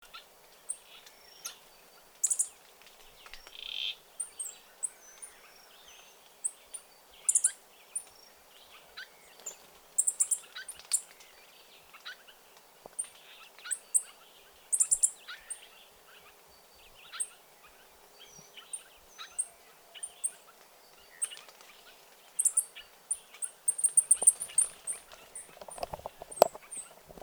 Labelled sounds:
Turquoise Tanager (Tangara mexicana)
- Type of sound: call
- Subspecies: brasiliensis
- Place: Conde, State of Bahia, Brazil
- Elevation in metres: 100
- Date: 2014-02-03 06:00
- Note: FCF764 - Fonoteca Casa da Floresta